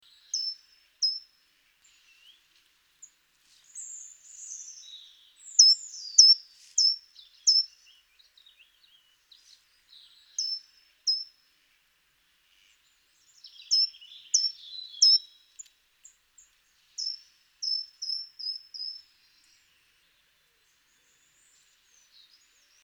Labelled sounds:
Short-toed Treecreeper (Certhia brachydactyla)
- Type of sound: call
- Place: Rozenbroeken, Gent, Oost-Vlaanderen, Belgium
- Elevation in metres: 10
- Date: 2015-03-15